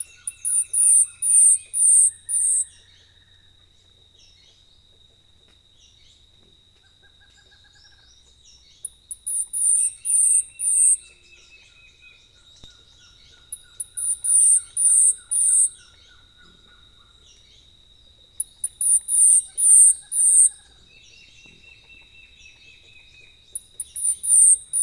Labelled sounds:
Pectoral Sparrow (Arremon taciturnus)
- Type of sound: song